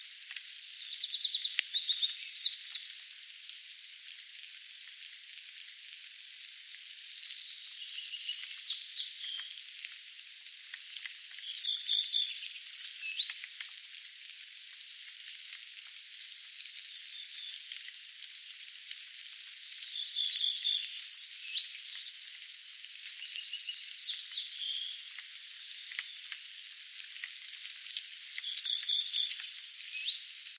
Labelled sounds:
Little Bunting (Emberiza pusilla)
- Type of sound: song
- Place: Kveldro, Vaggatem, Sør-Varanger, Finnmark, Norway
- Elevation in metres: 50
- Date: 2012-06-27 09:00